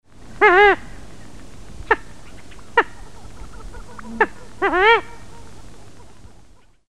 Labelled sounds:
Red-fronted Coot (Fulica rufifrons)
- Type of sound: call
- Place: La Verdosa, 25 de Mayo, Buenos Aires, Argentina
- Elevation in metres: 25
- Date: 2001-10-20